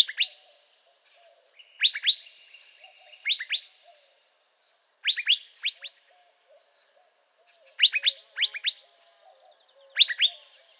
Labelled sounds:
Curve-billed Thrasher (Toxostoma curvirostre)
- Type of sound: call